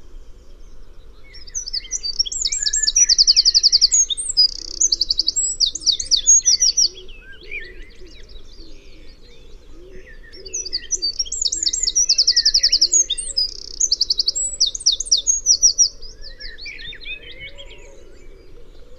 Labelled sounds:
Eurasian Wren (Troglodytes troglodytes)
- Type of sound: song